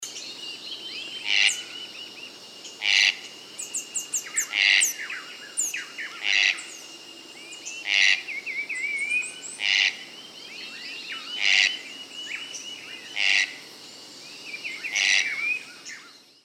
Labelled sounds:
Green-billed Toucan (Ramphastos dicolorus)
- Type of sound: call
- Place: Conceicao do Castelo. Fazenda Pindobas IV, Brazil
- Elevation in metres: 1200
- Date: 2001-01-28 08:36